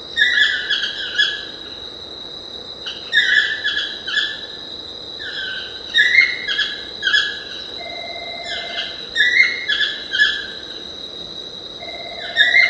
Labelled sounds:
Yellow-throated Toucan (Ramphastos ambiguus)
- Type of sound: song